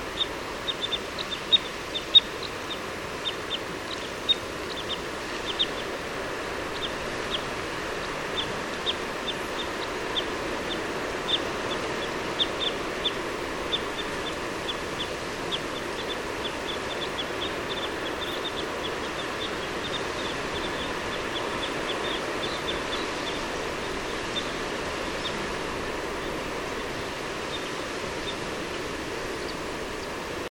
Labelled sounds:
Parrot Crossbill (Loxia pytyopsittacus)
- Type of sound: flight call